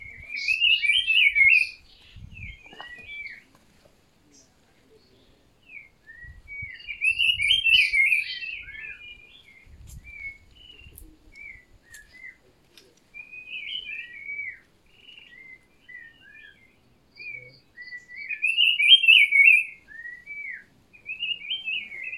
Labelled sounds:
Brown-cheeked Fulvetta (Alcippe poioicephala)
- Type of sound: song
- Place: Hin Tok, Mueang Nakhon Si Thammarat District, Chang Wat Nakhon Si Thammarat, Thailand
- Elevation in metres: 950
- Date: 2020-12-12 08:30